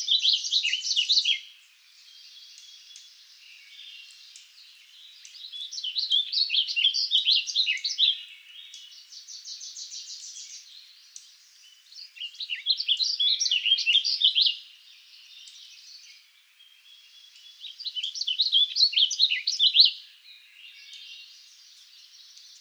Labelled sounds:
Warbling Vireo (Vireo gilvus)
- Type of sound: song